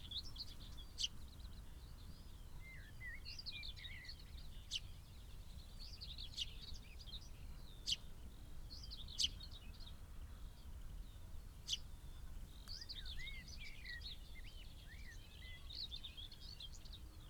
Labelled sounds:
Common Whitethroat (Curruca communis)
- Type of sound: song